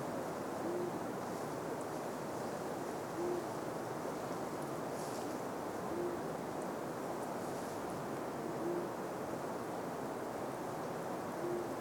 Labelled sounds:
Long-eared Owl (Asio otus)
- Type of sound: song